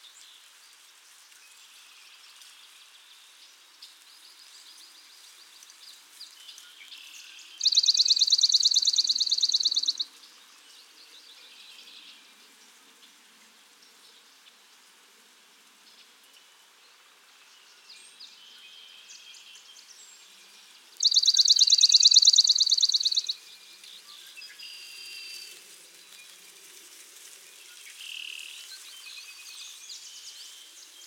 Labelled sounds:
Swamp Sparrow (Melospiza georgiana)
- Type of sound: song